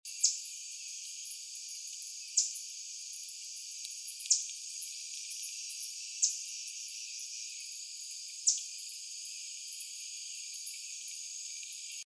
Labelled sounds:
American Redstart (Setophaga ruticilla)
- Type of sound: call
- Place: Bosque de los Gregorianos, Colombia
- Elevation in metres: 460
- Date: 2021-02-17 15:00